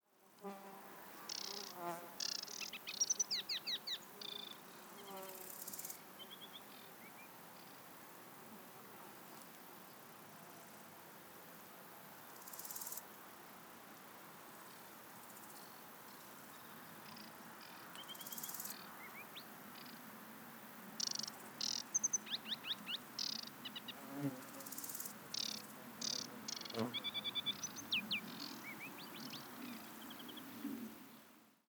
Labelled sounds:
Aquatic Warbler (Acrocephalus paludicola)
- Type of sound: song
- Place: Biebrza, Bagno Ławki (Ławki Swamp), Lower Biebrza Basin, Długa Luka, Poland
- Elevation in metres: 100
- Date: 2021-07-17 12:37
- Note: Ławki marshes, ME 66, Tascam DR-100 MK III